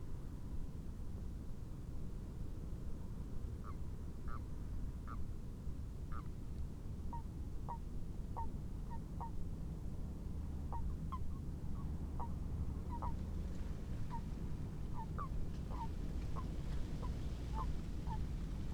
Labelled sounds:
Common Toad (Bufo bufo)
- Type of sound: advertisement call